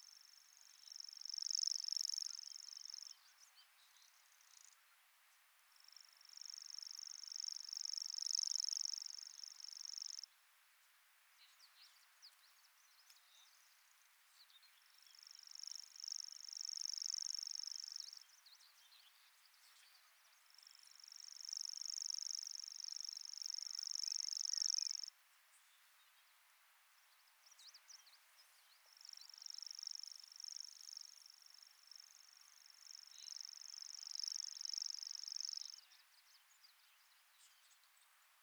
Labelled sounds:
Common Grasshopper Warbler (Locustella naevia)
- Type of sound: song